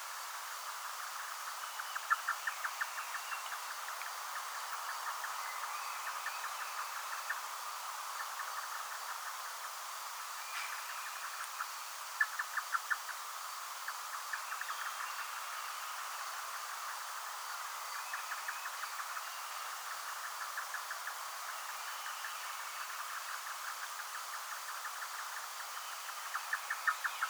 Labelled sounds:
Grey Nightjar (Caprimulgus jotaka)
- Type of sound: song